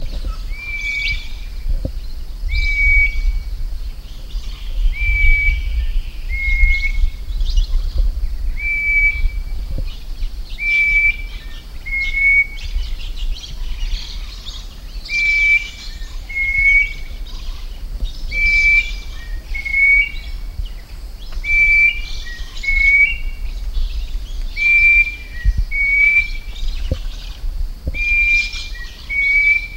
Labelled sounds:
Chestnut-breasted Cuckoo (Cacomantis castaneiventris)
- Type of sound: song
- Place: Mile 50, Freeport, Papua, Indonesia
- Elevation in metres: 1600
- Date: 1997-02-08 06:28
- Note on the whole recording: whistle song